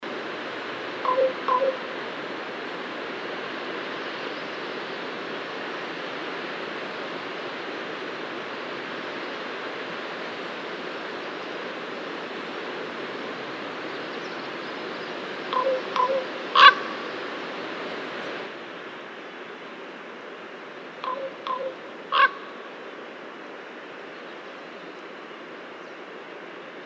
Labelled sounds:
Northern Raven (Corvus corax)
- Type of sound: call
- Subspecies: principalis
- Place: Stewart, British Columbia, Canada
- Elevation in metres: 20
- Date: 2014-06-24 12:51
- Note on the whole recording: 2nd recording of this pair; perched for most of recording, in flight at end